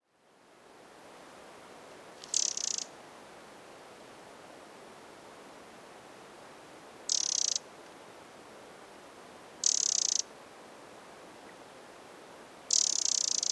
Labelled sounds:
Eurasian Wren (Troglodytes troglodytes)
- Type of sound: alarm call
- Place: Sääre, Saaremaa Parish, Saare maakond, Estonia
- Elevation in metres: 0
- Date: 2023-10-23 08:00